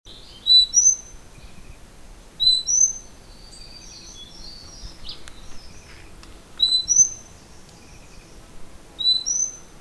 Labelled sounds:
Large-billed Leaf Warbler (Phylloscopus magnirostris)
- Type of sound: call
- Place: Neora Valley Track, Lava, West Bengal, India
- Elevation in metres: 2000
- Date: 2011-05-11 15:00
- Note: Identification based on comparison of Phylloscopus calls available here